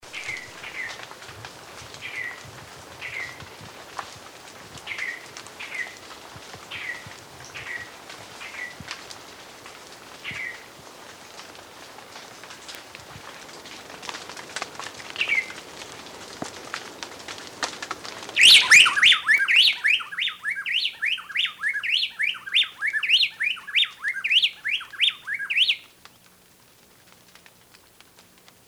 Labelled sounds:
Plain-tailed Wren (Pheugopedius euophrys)
- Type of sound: call, song
- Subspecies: longipes
- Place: Morona-Santiago: Tambo de Ashilán, upper Río Upano, Ecuador
- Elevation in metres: 3150
- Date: 1993-05-30